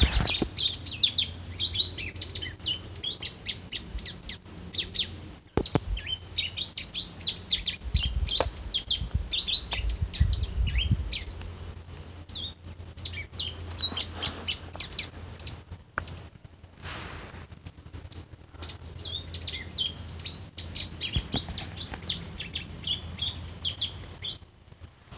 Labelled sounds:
Pale-naped Brushfinch (Atlapetes pallidinucha)
- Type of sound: song
- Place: Guasca, Cundinamarca, Colombia
- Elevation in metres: 2900
- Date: 2016-10-08 08:14